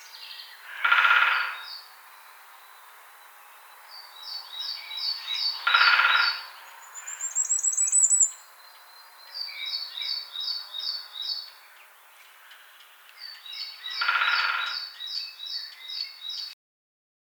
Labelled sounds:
Common Firecrest (Regulus ignicapilla)
- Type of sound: song